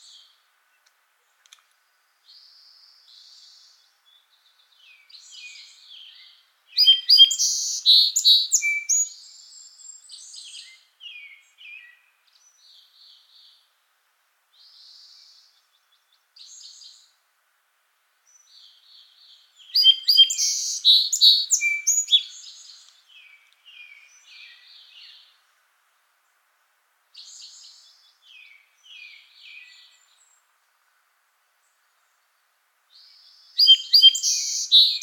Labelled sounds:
Song Sparrow (Melospiza melodia)
- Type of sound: song